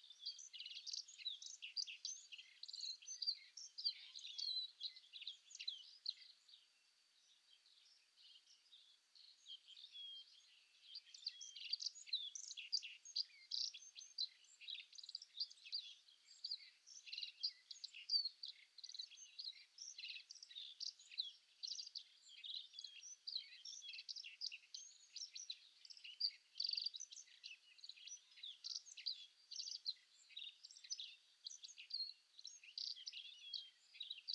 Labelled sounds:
Black-faced Bunting (Emberiza spodocephala)
- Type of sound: subsong